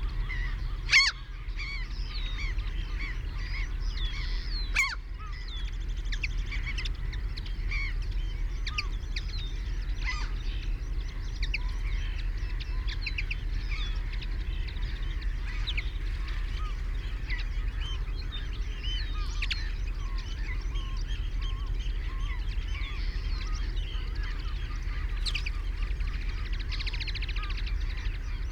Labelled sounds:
Common Linnet (Linaria cannabina)